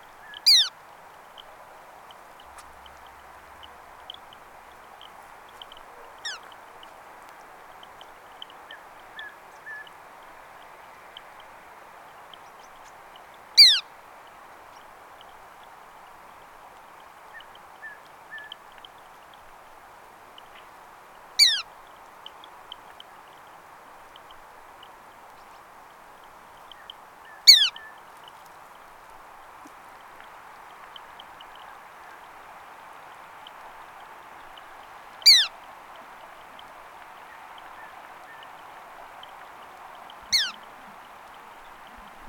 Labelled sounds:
Stout-billed Cinclodes (Cinclodes excelsior)
- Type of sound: call